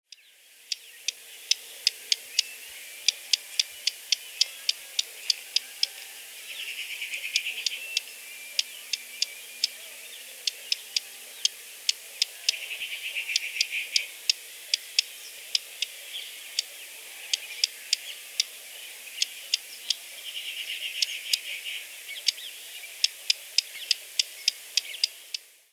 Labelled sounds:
Sykes's Warbler (Iduna rama)
- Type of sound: call
- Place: Keoladeo National Park, Rajasthan, India
- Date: 2003-11-30